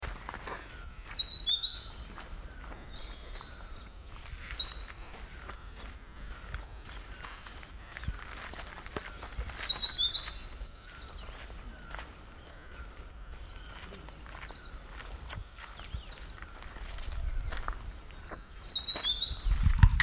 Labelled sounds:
Grey-headed Canary-flycatcher (Culicicapa ceylonensis)
- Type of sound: song
- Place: Sattal, Nainital, Uttarakhand, India
- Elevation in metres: 1300
- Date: 2016-04-04 08:00